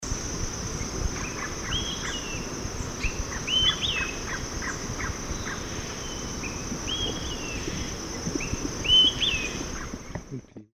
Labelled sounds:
Olive-sided Flycatcher (Contopus cooperi)
- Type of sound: song
- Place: Napo: 3 km NW Guagua Sumaco, Ecuador
- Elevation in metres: 1260
- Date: 1991-12-16 16:30